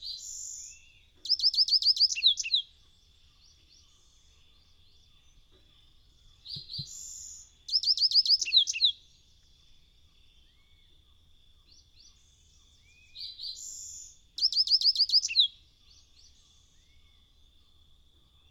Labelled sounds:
Yellow-eyed Junco (Junco phaeonotus)
- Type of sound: song